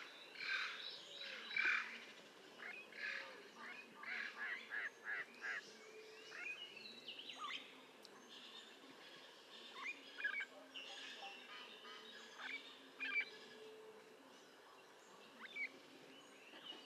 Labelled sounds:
Lilac-crowned Amazon (Amazona finschi)
- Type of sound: flight call